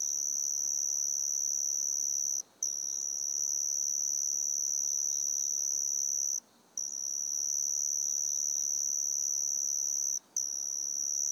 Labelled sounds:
Polionemobius taprobanense
- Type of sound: calling song